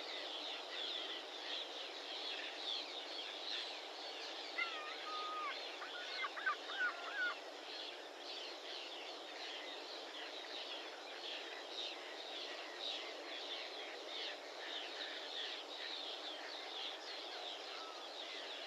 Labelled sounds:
Whiskered Tern (Chlidonias hybrida)